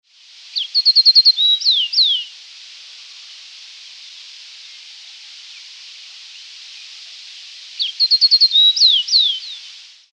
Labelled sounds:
Rufous-collared Sparrow (Zonotrichia capensis)
- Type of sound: song
- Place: Puerto Madryn, Chubut, Argentina
- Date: 2003-11-29